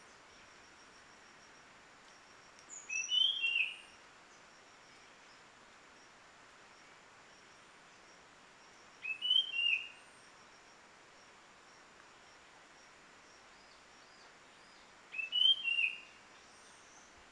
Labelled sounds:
Puff-throated Babbler (Pellorneum ruficeps)
- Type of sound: song
- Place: Mae Hia woodland, Chiang Mai, Thailand
- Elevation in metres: 360
- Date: 2018-06-22 11:16